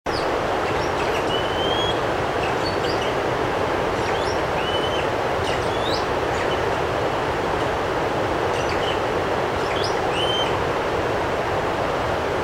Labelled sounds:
Red-bellied Grackle (Hypopyrrhus pyrohypogaster)
- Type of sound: song
- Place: Reserva Natural Mesenia - Paramillo, Colombia
- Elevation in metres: 2000
- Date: 2012-02-18 06:56